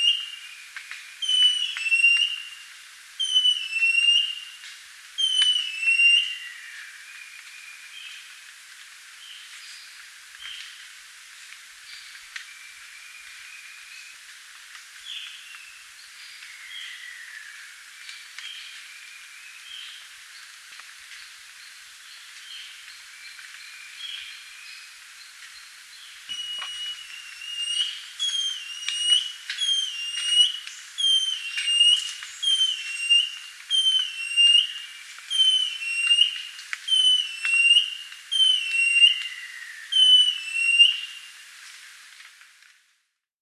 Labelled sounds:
Cinereous Mourner (Laniocera hypopyrra)
- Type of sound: song